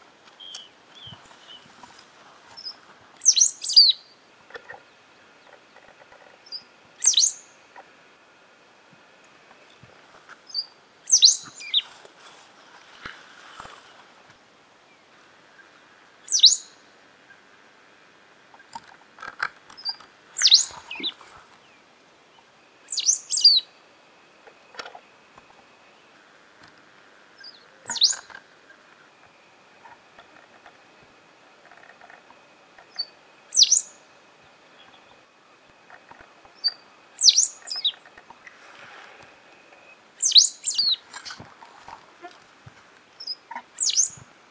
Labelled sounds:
Serra Finch (Embernagra longicauda)
- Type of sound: song